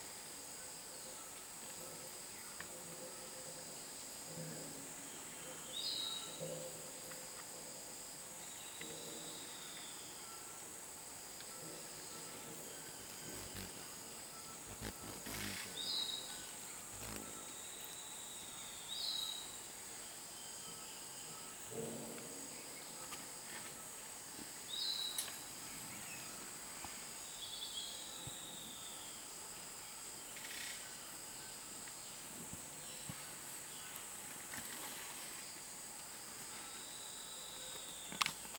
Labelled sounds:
Piratic Flycatcher (Legatus leucophaius)
- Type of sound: song